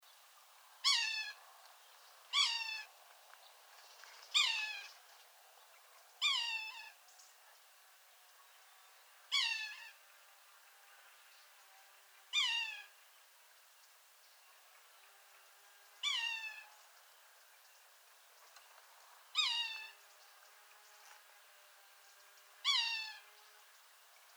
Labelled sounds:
Red-naped Sapsucker (Sphyrapicus nuchalis)
- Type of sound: call
- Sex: male
- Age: adult
- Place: Portal, Arizona, United States
- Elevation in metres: 1400
- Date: 2020-11-11 08:43
- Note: calls of an adult male that had just flown into the top of a cottonwood, no other sapsucker visible